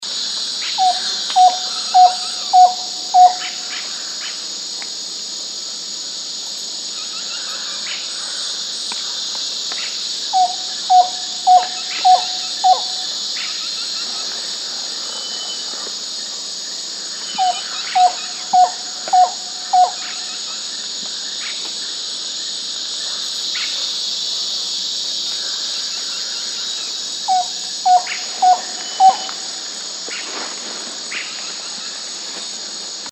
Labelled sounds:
White-lored Antpitta (Hylopezus fulviventris)
- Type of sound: song
- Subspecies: fulviventris
- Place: Shiripuno Amazon Lodge, Huaorani reserve, border of Orellana and Pastaza, Ecuador
- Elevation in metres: 220
- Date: 2007-05-11 17:06